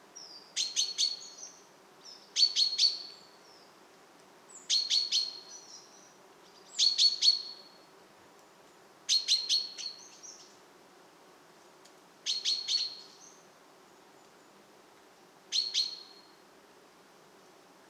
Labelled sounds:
Common Chaffinch (Fringilla coelebs)
- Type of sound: call